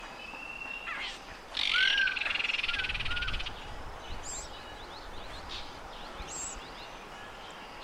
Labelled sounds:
African Fish Eagle (Haliaeetus vocifer)
- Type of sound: flight call
- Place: Bruce-Miller Farm, Choma, Southern, Zambia
- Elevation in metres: 1200
- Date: 2014-01-15 07:30